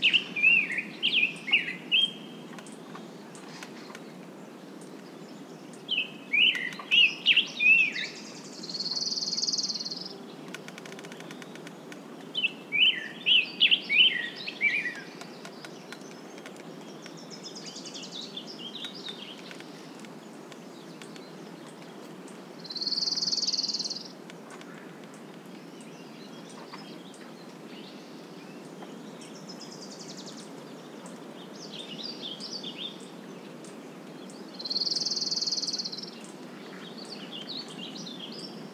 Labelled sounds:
Black-headed Grosbeak (Pheucticus melanocephalus)
- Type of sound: song